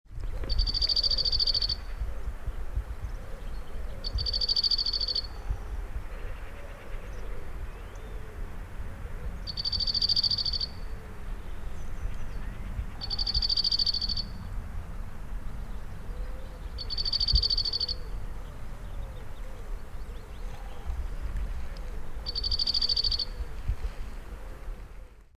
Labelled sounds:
Cirl Bunting (Emberiza cirlus)
- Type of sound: song
- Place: sierra de Andujar, Embalse de El Encinarejo (Andalucia), Spain
- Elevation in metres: 280
- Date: 2013-02-04